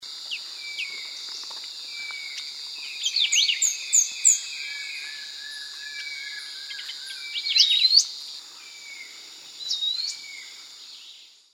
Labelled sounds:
Forest Elaenia (Myiopagis gaimardii)
- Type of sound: call
- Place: Serra do Navio, AP, Brazil
- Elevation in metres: 170
- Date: 2000-12-02 05:47
- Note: terra firme forest edge